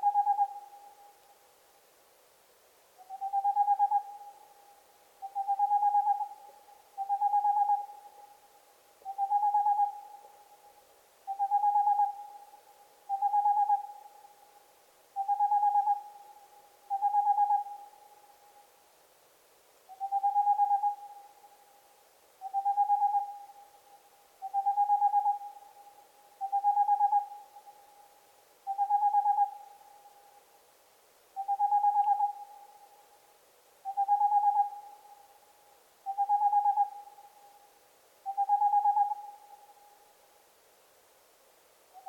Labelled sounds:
Boreal Owl (Aegolius funereus)
- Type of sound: song